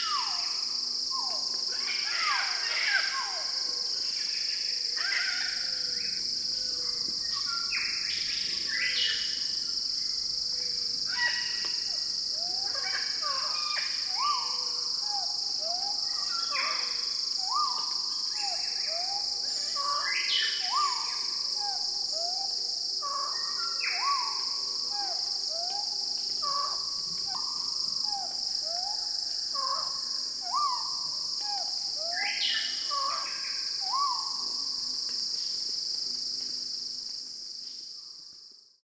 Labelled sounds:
New Guinea Friarbird (Philemon novaeguineae)
- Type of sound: song